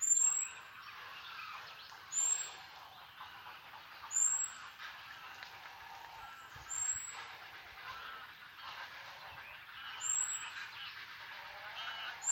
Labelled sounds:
Common Blackbird (Turdus merula)
- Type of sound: alarm call